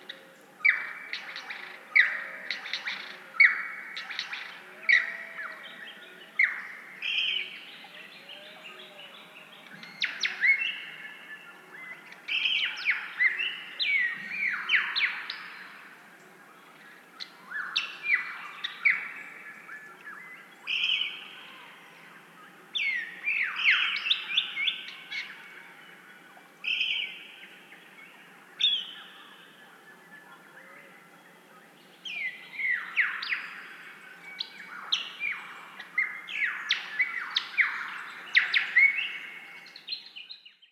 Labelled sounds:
Superb Lyrebird (Menura novaehollandiae)
- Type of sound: song